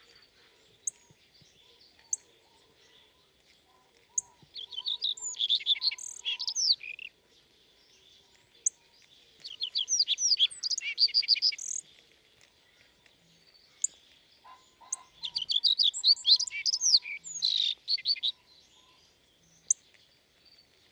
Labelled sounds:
Little Bunting (Emberiza pusilla)
- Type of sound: song